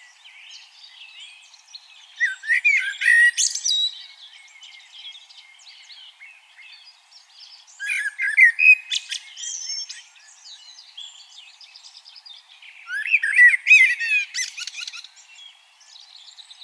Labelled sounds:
Common Blackbird (Turdus merula)
- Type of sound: song